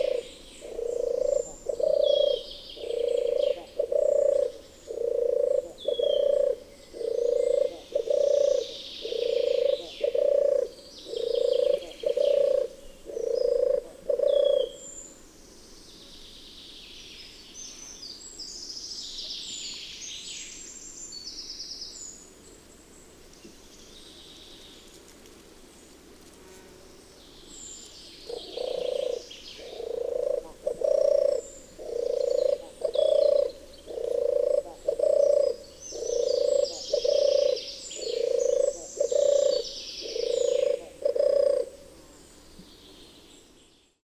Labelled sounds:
European Turtle Dove (Streptopelia turtur)
- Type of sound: song